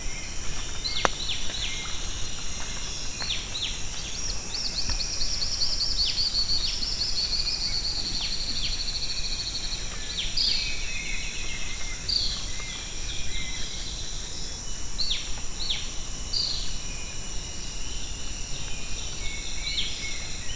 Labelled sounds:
Grey Elaenia (Myiopagis caniceps)
- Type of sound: song
- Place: CM2, PE, Peru
- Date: 2007-11-26 07:00
- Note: track T1588. Habitat: Terra firme. Weather: ?. Perch height: 20m. Distance to observer: 6m. Id-ed by: Voice+sight. Sex of main vocalizer: ?. Number vocalizing: 1